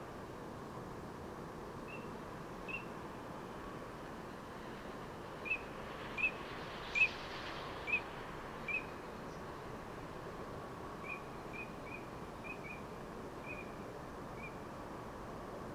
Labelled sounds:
Eurasian Teal (Anas crecca)
- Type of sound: nocturnal flight call
- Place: Wendlohstraße (near Hamburg), Hamburg, Germany
- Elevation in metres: 10
- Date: 2021-04-14 03:00